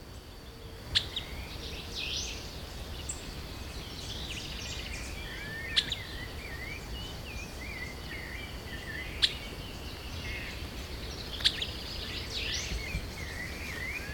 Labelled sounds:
Streaked Flycatcher (Myiodynastes maculatus)
- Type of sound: call
- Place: Victoria, Entre Ríos, Argentina
- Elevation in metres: 10
- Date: 2021-11-07 10:50
- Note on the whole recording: Ave posada en rama de Salix humboltiana. Cúspide de época de reproducción en el Delta del Rio Parana. Bird inn in branch of Salix humboltiana. Peak of the breeding season in the Paraná River Delta